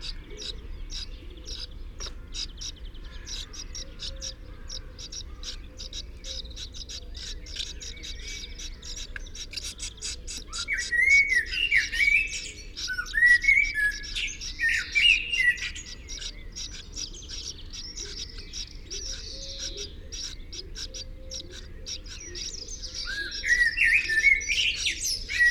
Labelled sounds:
Common House Martin (Delichon urbicum)